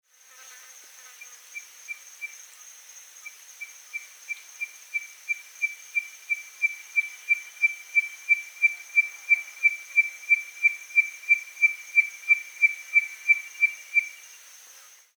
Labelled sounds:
Long-tailed Cisticola (Cisticola angusticauda)
- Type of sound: song
- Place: Chintumukulu Conservancy, Muchinga Province, Zambia
- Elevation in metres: 1400
- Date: 2020-12-10 00:00